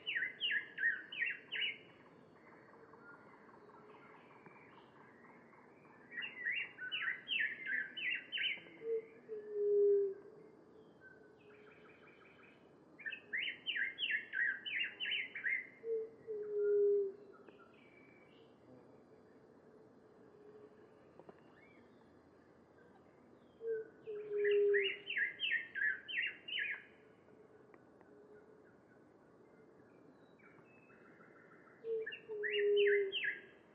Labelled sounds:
White-tipped Dove (Leptotila verreauxi)
- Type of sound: song